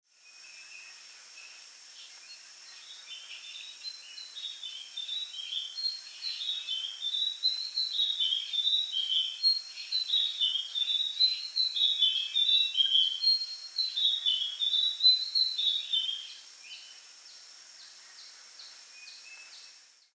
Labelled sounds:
Forest Robin (Stiphrornis erythrothorax)
- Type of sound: song
- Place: Sempaya, Semuliki National Park, Bundibugyo, Western Region, Uganda
- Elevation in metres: 700
- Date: 2015-03-08 08:58